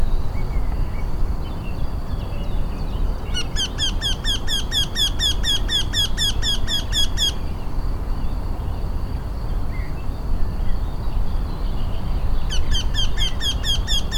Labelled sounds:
Eurasian Wryneck (Jynx torquilla)
- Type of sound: song
- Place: Lörrach (near Weil am Rhein), Freiburg, Baden-Württemberg, Germany
- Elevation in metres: 340
- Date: 2018-05-25 08:00